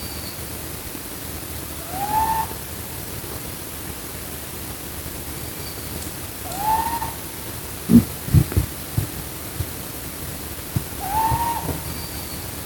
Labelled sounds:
Little Owl (Athene noctua)
- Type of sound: song
- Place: Pag, Općina Pag, Zadarska županija, Croatia
- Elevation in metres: 30
- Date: 2021-06-06 23:00